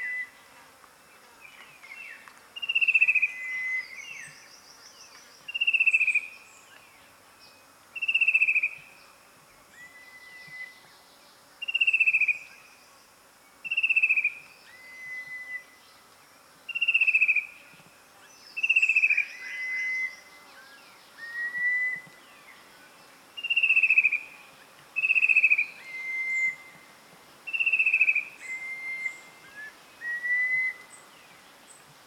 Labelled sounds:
Chestnut-breasted Cuckoo (Cacomantis castaneiventris)
- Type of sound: call